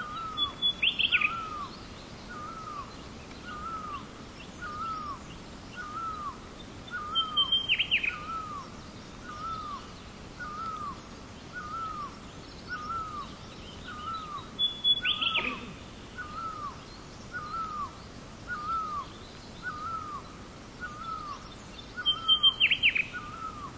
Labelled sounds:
Grey-bellied Tesia (Tesia cyaniventer)
- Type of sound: song